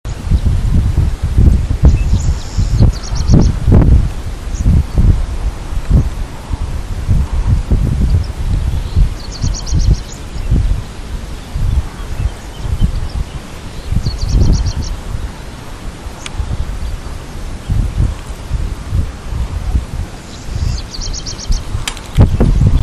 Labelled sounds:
Short-billed Pipit (Anthus furcatus)
- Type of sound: flight song
- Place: Banhado do Taim, Rio Grande, Rio Grande do Sul, Brazil
- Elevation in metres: 3
- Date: 2008-12-18 09:25
- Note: On short grassland grazed by cattle between the highway and Lagoa Mirim